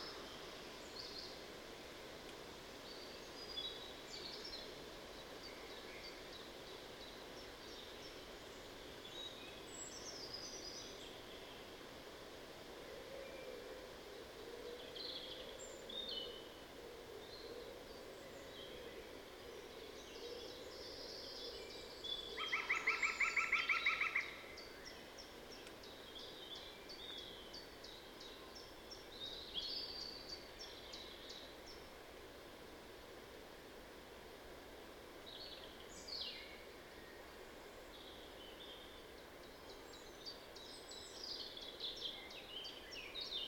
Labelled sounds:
European Green Woodpecker (Picus viridis)